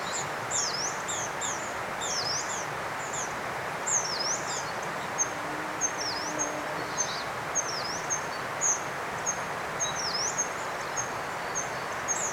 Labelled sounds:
Olive-backed Pipit (Anthus hodgsoni)
- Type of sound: alarm call